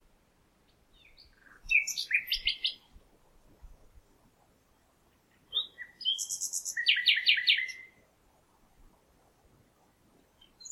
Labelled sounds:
Common Nightingale (Luscinia megarhynchos)
- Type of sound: song
- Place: Łomianki (near Kiełpin), Warsaw West County, Masovian Voivodeship, Poland
- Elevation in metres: 70
- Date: 2013-04-30 23:00
- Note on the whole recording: Habitat : garden behavior: very long song during night 22:00 - 23:00 I couldn't see bird